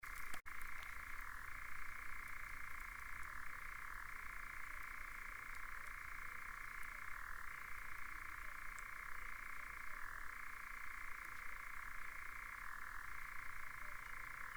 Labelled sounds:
European Nightjar (Caprimulgus europaeus)
- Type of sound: song
- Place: Krasnyi Bogatyr', Sudogodsky District, Vladimir Oblast, Russian Federation
- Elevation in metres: 170
- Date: 2023-06-10 21:30